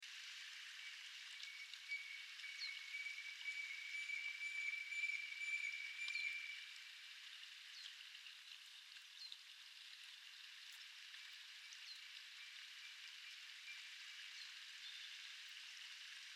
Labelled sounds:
Eared Quetzal (Euptilotis neoxenus)
- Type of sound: song
- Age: adult
- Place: P.N. Cascada de Basaseachic, Chihuahua, Mexico
- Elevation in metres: 2000
- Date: 2021-08-13 07:06
- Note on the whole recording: two distant songs; not seen